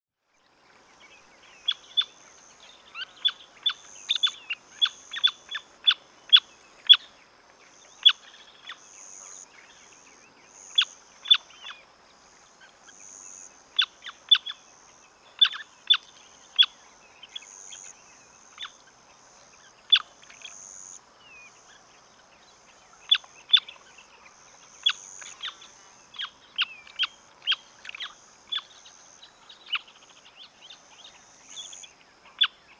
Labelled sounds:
Semipalmated Plover (Charadrius semipalmatus)
- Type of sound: call
- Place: Merritt Island NWR, Pumphouse Road, Brevard County, Florida, United States
- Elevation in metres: 0
- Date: 2018-05-10 07:29
- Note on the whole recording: three or four calling